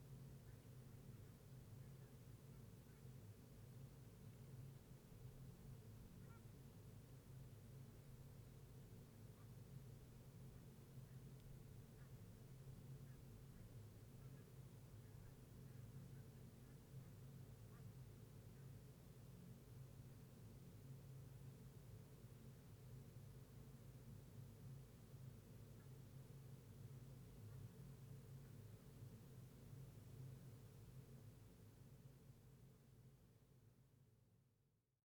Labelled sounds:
Barnacle Goose (Branta leucopsis)
- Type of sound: nocturnal flight call